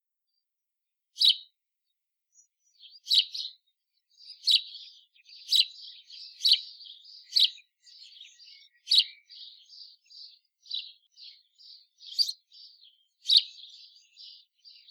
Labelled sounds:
House Sparrow (Passer domesticus)
- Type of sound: song
- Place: Albé, Bas-Rhin, Alsace, France
- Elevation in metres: 300
- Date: 2015-04-06 11:43